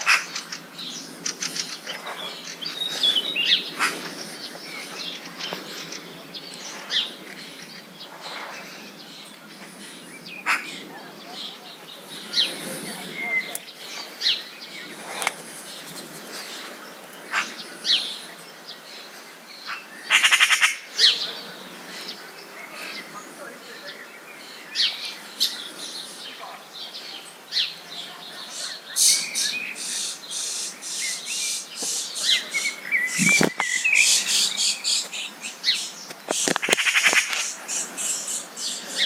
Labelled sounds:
Eurasian Magpie (Pica pica)
- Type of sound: call